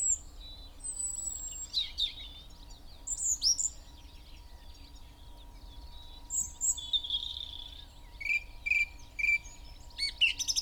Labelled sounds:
Song Thrush (Turdus philomelos)
- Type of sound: song